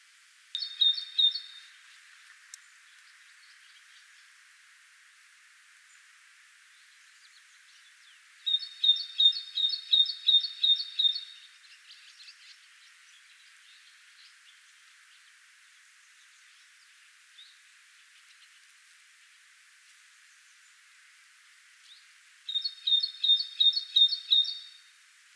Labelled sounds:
Great Tit (Parus major)
- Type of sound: song
- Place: Rechka Mishiha village at Baikal Ringing Station, Tankhoy, Irkutsk, Russian Federation
- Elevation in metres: 461
- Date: 2018-05-27 11:22